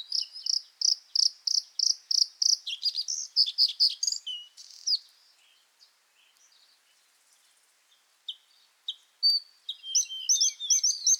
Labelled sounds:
Bluethroat (Luscinia svecica)
- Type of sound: song